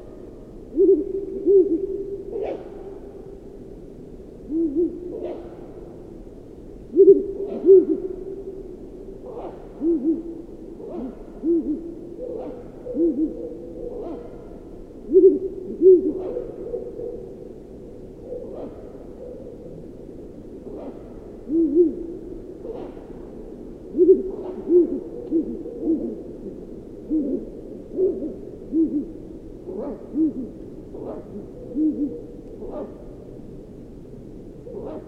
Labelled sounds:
Ural Owl (Strix uralensis)